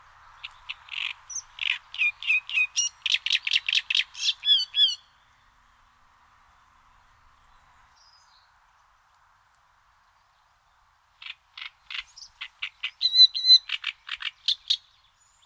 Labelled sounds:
Great Reed Warbler (Acrocephalus arundinaceus)
- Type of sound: song
- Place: Oud-Loosdrecht, Jachthaven Piet Hein (near Loosdrecht), Wijdemeren, Noord-Holland, Netherlands
- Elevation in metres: 0
- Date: 2015-05-10 13:02